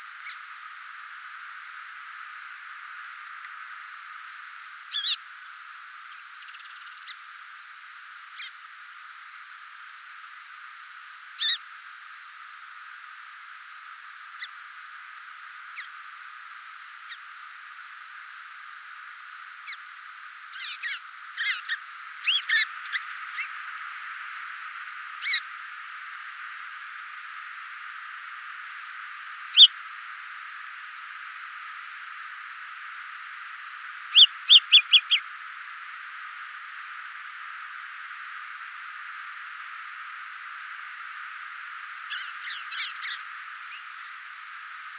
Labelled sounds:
Great Rosefinch (Carpodacus rubicilla)
- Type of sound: call, song
- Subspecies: rubicilla
- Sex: male
- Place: bottom of Mt. Kazbek glacier, Mtskheta-Mtianeti, Georgia
- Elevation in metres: 3100
- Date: 2019-06-03 14:00
- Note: various calls and a short strophe of song (0:33) of an adult male, including flight calls when flying up and taking off at 0:20 and 0:41, flight call of Alpine Accentor at 0:06